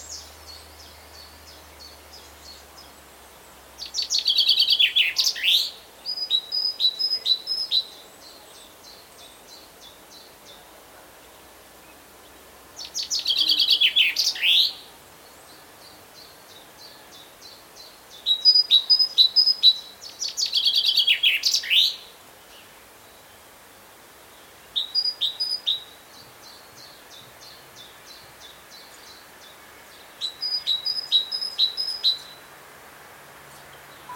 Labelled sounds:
Common Chaffinch (Fringilla coelebs)
- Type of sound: song